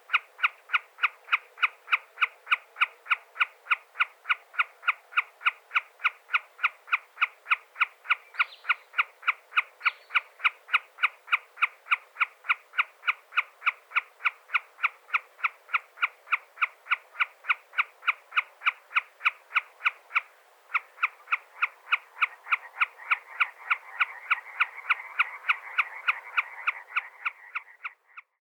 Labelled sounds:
Common Snipe (Gallinago gallinago)